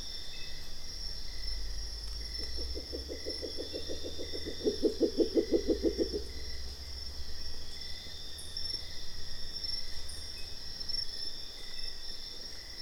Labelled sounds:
Spectacled Owl (Pulsatrix perspicillata)
- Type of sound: song
- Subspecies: pulsatrix
- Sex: female, male
- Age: adult
- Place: Camacan, Bahia, Brazil
- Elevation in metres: 190
- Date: 2020-09-03 20:00